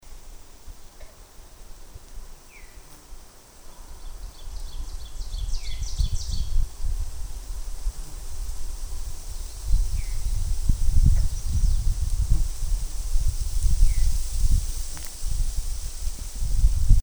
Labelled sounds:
Veery (Catharus fuscescens)
- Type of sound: call
- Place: Madison, Carroll County, New Hampshire, United States
- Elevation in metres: 160
- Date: 2021-06-27 07:00